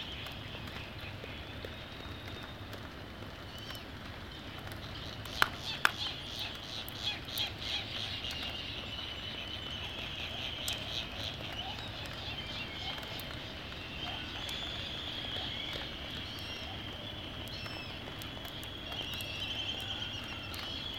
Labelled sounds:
Laysan Albatross (Phoebastria immutabilis)
- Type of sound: bill clappering